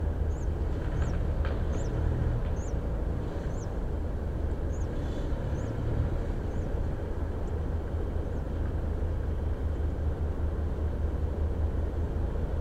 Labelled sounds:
Hawfinch (Coccothraustes coccothraustes)
- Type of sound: nocturnal flight call
- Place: Ferrol (cerca de Narón), A Coruña, Galicia, Spain
- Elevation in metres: 10
- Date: 2021-10-31 02:00